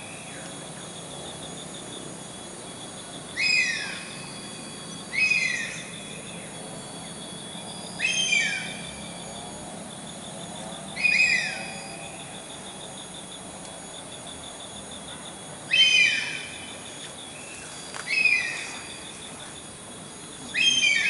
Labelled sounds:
Crested Honey Buzzard (Pernis ptilorhynchus)
- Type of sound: flight call